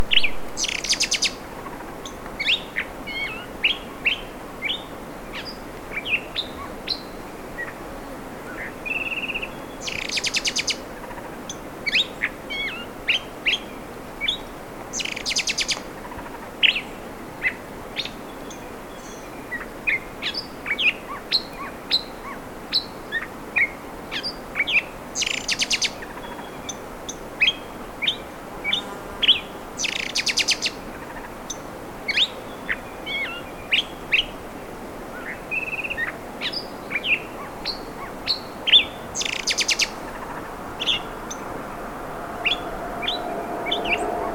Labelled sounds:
Ocellated Thrasher (Toxostoma ocellatum)
- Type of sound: song
- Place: San Juan Chicomezúchil, San Juan Chicomezúchil, Oaxaca, Mexico
- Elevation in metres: 1700
- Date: 2019-01-12 10:20
- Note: Recorded in dry scrub with a Sony PCM-M10 recorder and a Sennheiser ME67 microphone. Edits to the file: trimmed and normalized to -3 dB